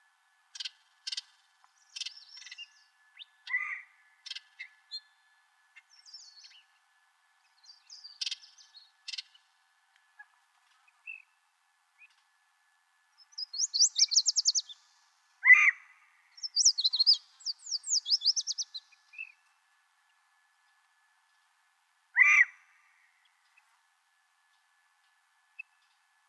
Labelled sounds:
Scaled Quail (Callipepla squamata)
- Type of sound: call, song
- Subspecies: pallida
- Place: Willow Tank, San Simon Valley, Cochise County, Arizona, United States
- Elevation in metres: 1200
- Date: 2009-05-17 08:14
- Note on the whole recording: fourth recording of this individual, first part of divided cut; many "advertising calls", plus one long "song" after 1:25; heavily filtered for power line interference